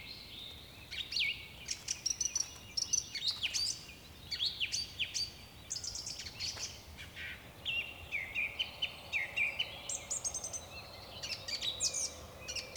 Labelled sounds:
Song Thrush (Turdus philomelos)
- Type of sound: song